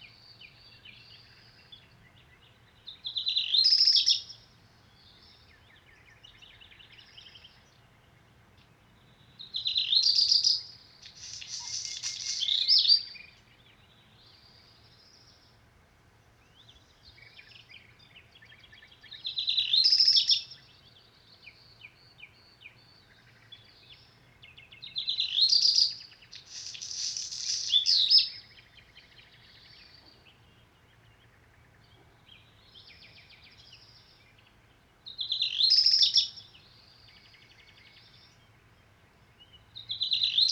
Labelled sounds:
Black Redstart (Phoenicurus ochruros)
- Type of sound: song